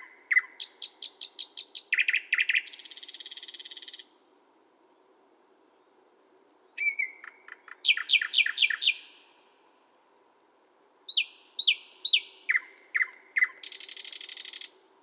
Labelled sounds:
Common Nightingale (Luscinia megarhynchos)
- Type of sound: song